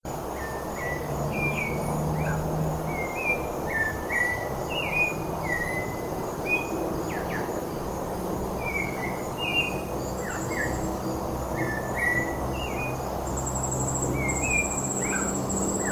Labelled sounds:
Hauxwell's Thrush (Turdus hauxwelli)
- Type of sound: song
- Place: Santo Antônio do Leverger, Santo Antônio do Leverger, Mato Grosso, Brazil
- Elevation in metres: 150
- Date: 2013-12-08 16:30